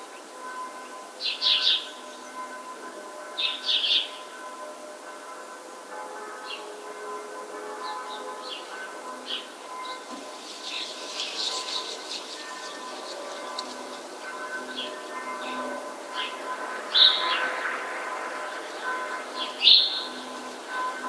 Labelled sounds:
House Sparrow (Passer domesticus)